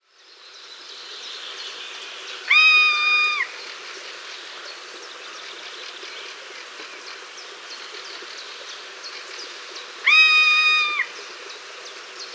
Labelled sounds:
Rough-legged Buzzard (Buteo lagopus)
- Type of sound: call, flight call
- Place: Malangseidet, Balsfjord kommune, Troms og Finnmark, Norway
- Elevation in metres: 200
- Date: 2022-06-17 04:00
- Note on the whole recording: MIXPRE3 TELINGA, All calls except the very last one bird sitting in a ledge in the mountain. Last call flying